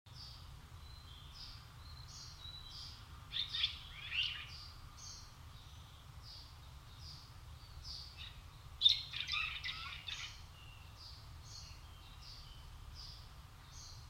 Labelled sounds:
Red-rumped Swallow (Cecropis daurica)
- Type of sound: call, song
- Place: Córdoba, Córdoba, Andalucía, Spain
- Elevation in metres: 110
- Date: 2018-04-01